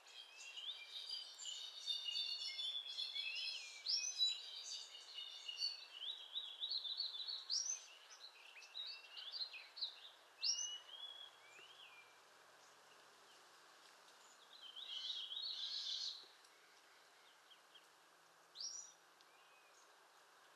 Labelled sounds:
Brown-backed Solitaire (Myadestes occidentalis)
- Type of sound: song